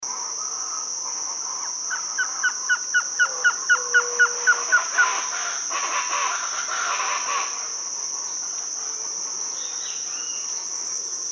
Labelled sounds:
Blue-crowned Trogon (Trogon curucui)
- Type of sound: song
- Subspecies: behni
- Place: Pousada Araras, Pantanal, MT, Brazil
- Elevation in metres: 120
- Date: 2003-12-04 05:50
- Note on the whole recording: Araras Eco Lodge. Seasonally flooded pasture and gallery forest. Male